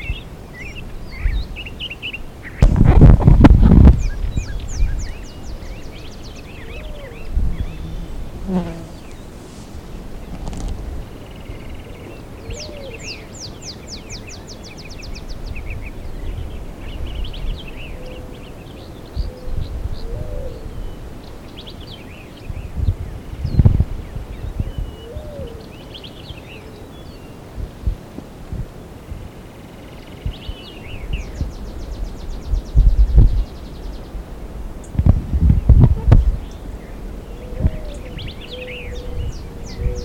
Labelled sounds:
White-eyed Vireo (Vireo griseus)
- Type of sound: song